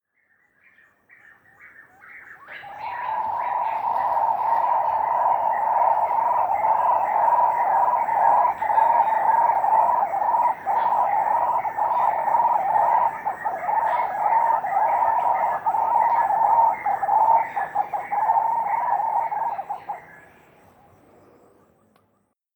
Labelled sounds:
Violet Turaco (Tauraco violaceus)
- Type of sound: song
- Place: Abca's Creek Lodge, Bintang, Gambia
- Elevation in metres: 10
- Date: 2020-02-14 19:21